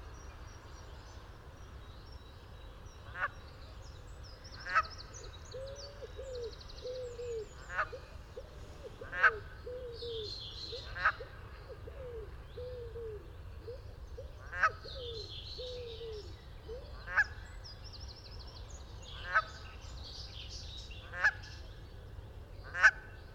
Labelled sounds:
Canada Goose (Branta canadensis)
- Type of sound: call